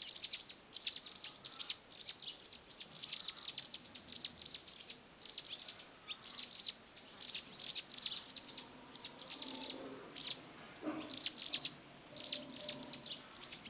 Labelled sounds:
Barn Swallow (Hirundo rustica)